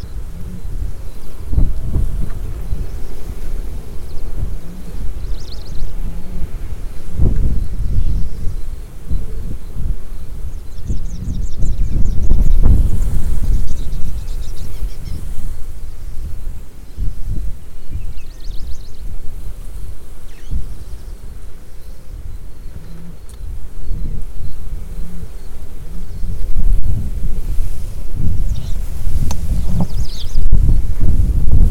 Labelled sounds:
Greater Yellow Finch (Sicalis auriventris)
- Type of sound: song